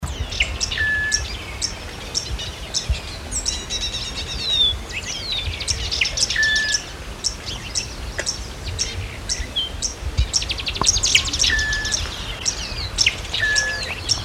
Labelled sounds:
Black-and-white Tanager (Conothraupis speculigera)
- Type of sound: song
- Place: Azuay: upper Yunguilla Valley, Ecuador
- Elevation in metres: 1650
- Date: 2003-03-31 09:06